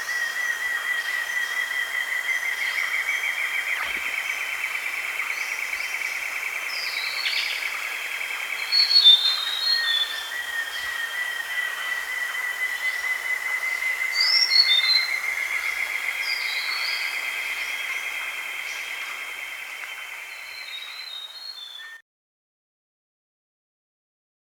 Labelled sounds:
Bornean Blue Flycatcher (Cyornis superbus)
- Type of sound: song